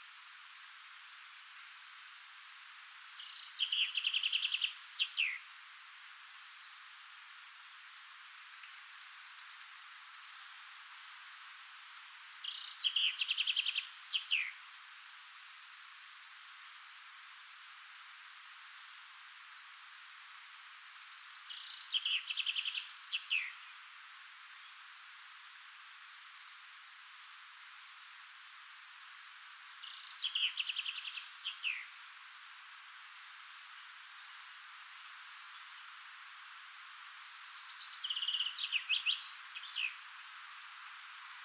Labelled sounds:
Common Chaffinch (Fringilla coelebs)
- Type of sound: song